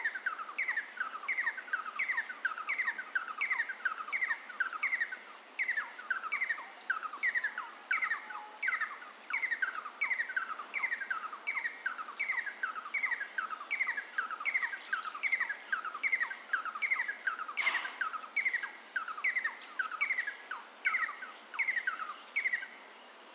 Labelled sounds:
Red-and-yellow Barbet (Trachyphonus erythrocephalus)